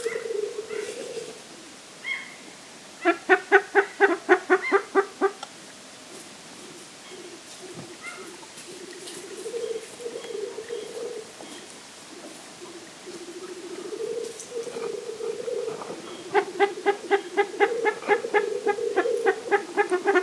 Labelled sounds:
Black Grouse (Lyrurus tetrix)
- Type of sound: song